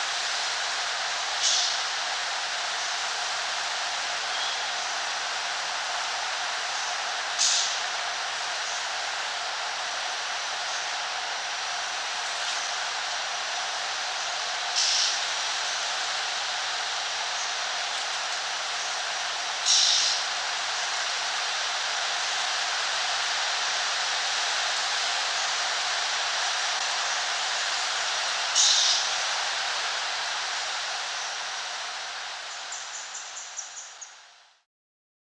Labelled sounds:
Naked-faced Spiderhunter (Arachnothera clarae)
- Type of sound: call